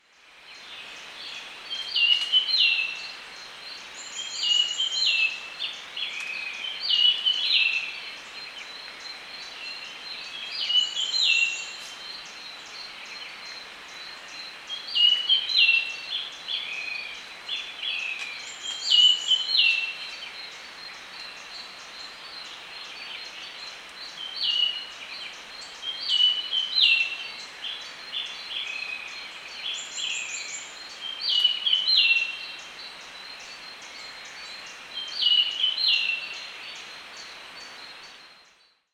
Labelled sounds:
Javan Fulvetta (Alcippe pyrrhoptera)
- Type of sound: song
- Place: Gunung Halimun NP, West Java, Indonesia
- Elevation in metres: 1300
- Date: 2015-02-11 09:00